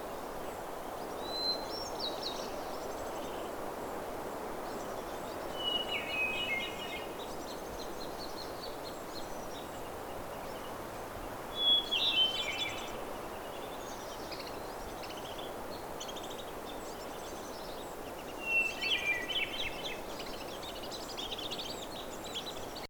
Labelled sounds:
Hermit Thrush (Catharus guttatus)
- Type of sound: song